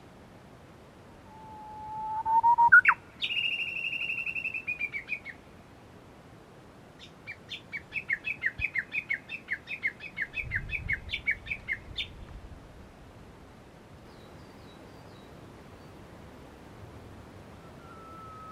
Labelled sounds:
Japanese Bush Warbler (Horornis diphone)
- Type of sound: song